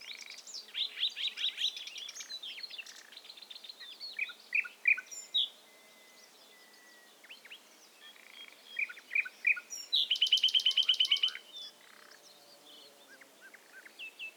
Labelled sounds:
Common Nightingale (Luscinia megarhynchos)
- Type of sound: song